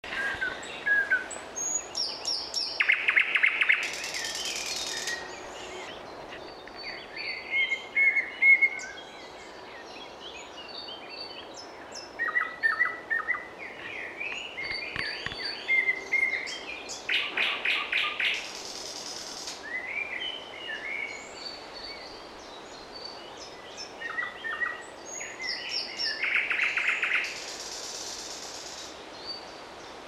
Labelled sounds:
Thrush Nightingale (Luscinia luscinia)
- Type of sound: song
- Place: Warszawa, Wyścigi, Poland
- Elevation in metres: 100
- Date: 2012-05-25 04:14